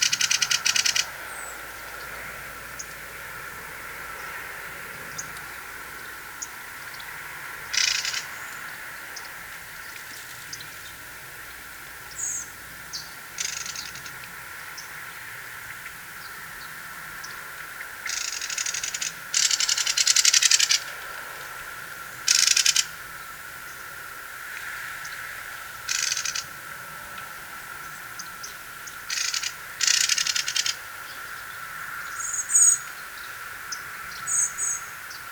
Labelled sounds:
Mistle Thrush (Turdus viscivorus)
- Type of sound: call